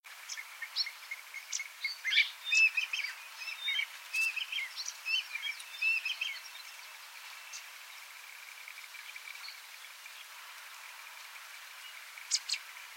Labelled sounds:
Red-winged Francolin (Scleroptila levaillantii)
- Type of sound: call, song
- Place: Igumbilo Ranch, Makete, Njombe, Mbeya Region, Tanzania
- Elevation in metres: 2600
- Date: 2018-12-25 17:00